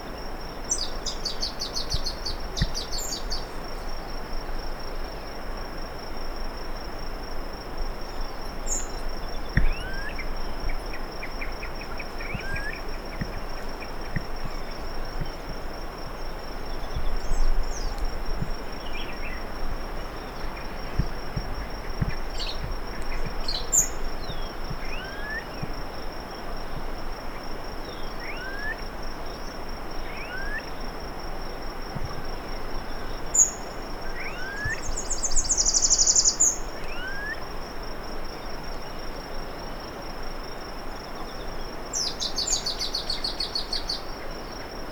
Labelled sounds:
Social Flycatcher (Myiozetetes similis)
- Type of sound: call
- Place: Finca La Garantía, Vereda Brisas del Tonce, Chameza, Casanare, Colombia
- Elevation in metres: 1500
- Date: 2015-04-10 09:20